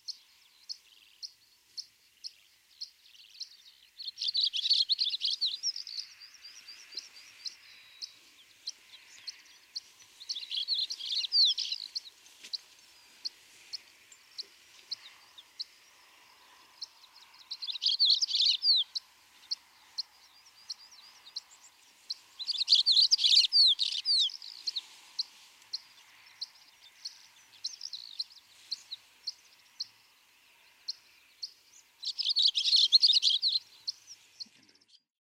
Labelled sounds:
Przevalski's Finch (Urocynchramus pylzowi)
- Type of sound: song